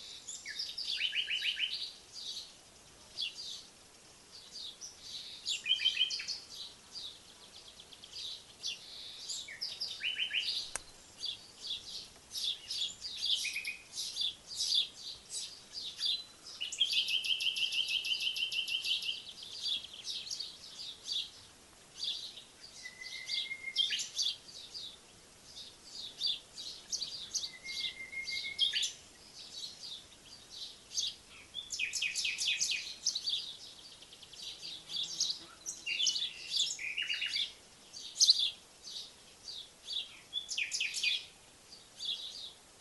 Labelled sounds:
House Sparrow (Passer domesticus)